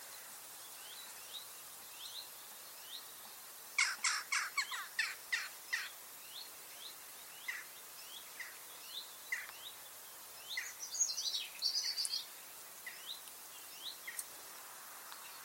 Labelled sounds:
Willow Warbler (Phylloscopus trochilus)
- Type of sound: song